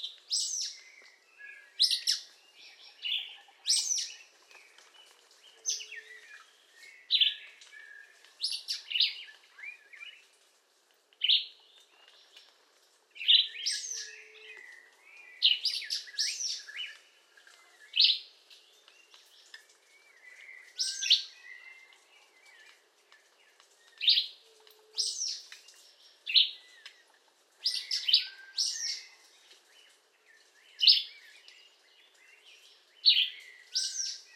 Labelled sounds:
Sulphur-bellied Flycatcher (Myiodynastes luteiventris)
- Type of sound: call